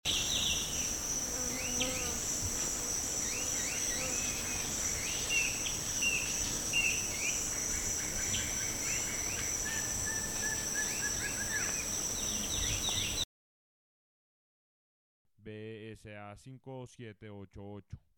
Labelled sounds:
Yellow-throated Antwren (Myrmotherula ambigua)
- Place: PNN Chiribiquete, cunaré- Amú, Colombia
- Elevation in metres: 350
- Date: 2001-01-02